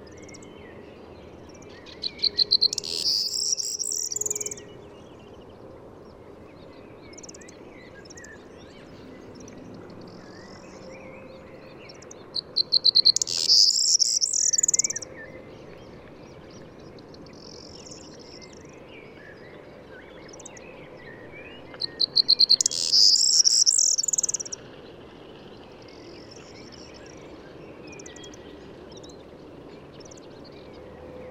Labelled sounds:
Corn Bunting (Emberiza calandra)
- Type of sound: song